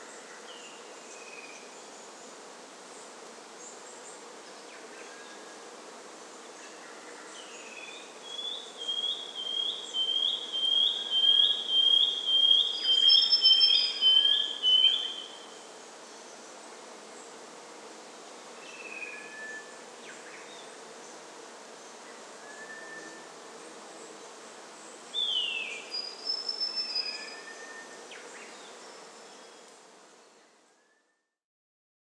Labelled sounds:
Shining Bronze Cuckoo (Chrysococcyx lucidus)